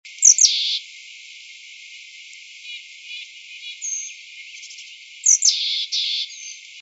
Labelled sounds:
Mexican Chickadee (Poecile sclateri)
- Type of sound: call
- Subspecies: eidos
- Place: Rustler Park, Chiricahua Mtns, Arizona, United States
- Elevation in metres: 2590
- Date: 1992-06-06